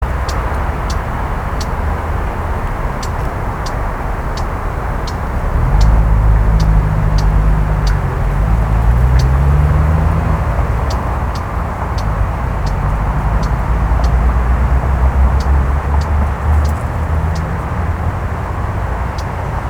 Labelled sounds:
Eurasian Blackcap (Sylvia atricapilla)
- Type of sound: alarm call
- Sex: male
- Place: Botanicheskiy sad (near Cheboksary), Gorod Cheboksary, Chuvashia Republic, Russian Federation
- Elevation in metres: 180
- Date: 2018-07-18 08:30